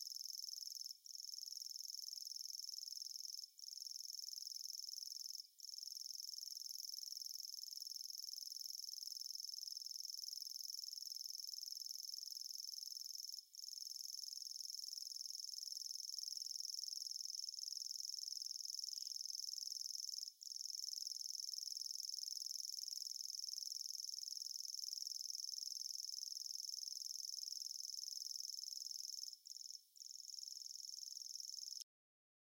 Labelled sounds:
Common Grasshopper Warbler (Locustella naevia)
- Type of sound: song